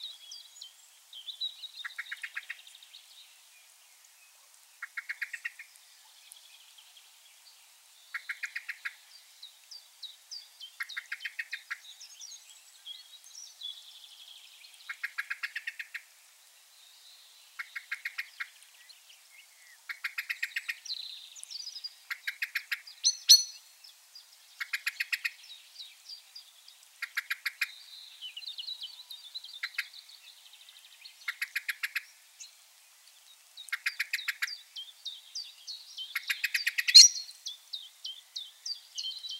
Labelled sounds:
Common Blackbird (Turdus merula)
- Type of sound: call